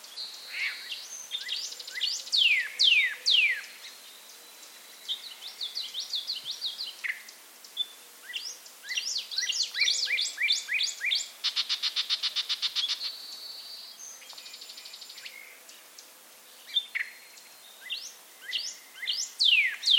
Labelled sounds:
Northern Cardinal (Cardinalis cardinalis)
- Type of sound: song
- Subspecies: superbus
- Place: Bill Williams River NWR, Arizona, United States
- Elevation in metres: 140
- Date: 2014-06-17 07:10
- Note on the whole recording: Natural song from a male on territory at the far western edge of the species' range. Several pairs in this area, but no other singing males audible during my time with this bird. Same bird as XC11631, and this recording continued as XC211633, which is the best of these clips. Some intervals slightly shortened